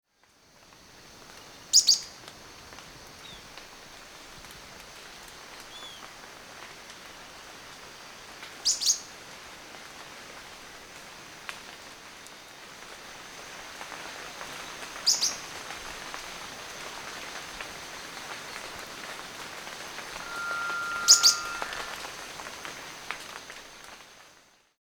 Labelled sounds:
Spot-backed Antbird (Hylophylax naevius)
- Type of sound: call
- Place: Mont Itoupé, French Guiana
- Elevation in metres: 800
- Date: 2010-10-08